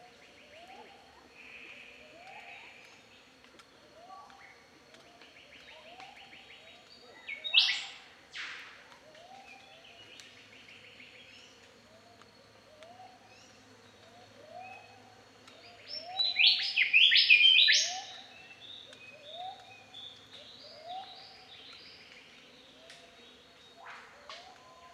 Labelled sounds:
Australian Golden Whistler (Pachycephala pectoralis)
- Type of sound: song